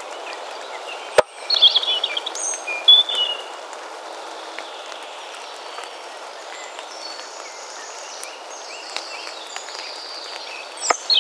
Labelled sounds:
European Robin (Erithacus rubecula)
- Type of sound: song